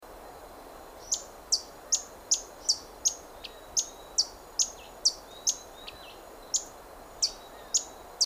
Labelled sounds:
White-vented Violetear (Colibri serrirostris)
- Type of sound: Song
- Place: Mucugê (Capão), Bahia., Brazil
- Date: 2006-07-24 9:45